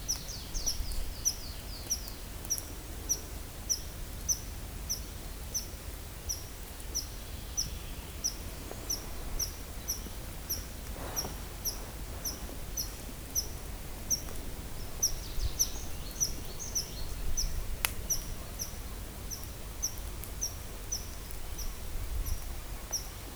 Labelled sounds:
Tree Pipit (Anthus trivialis)
- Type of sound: alarm call